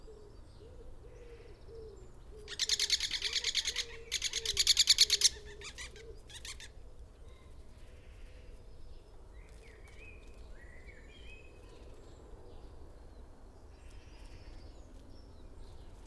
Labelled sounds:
Great Spotted Woodpecker (Dendrocopos major)
- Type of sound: call
- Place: Ryedale District (near West Heslerton), North Yorkshire, England, United Kingdom
- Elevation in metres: 170
- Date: 2015-04-10 07:30
- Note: Great spotted woodpecker calls ... not filtered ... parabolic ... three birds in constant motion in the canopy ... don't know if this was display or or a territory dispute